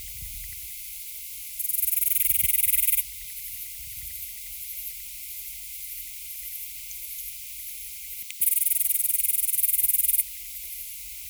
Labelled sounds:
Dunsborough Requena (Requena kurarda)
- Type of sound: calling song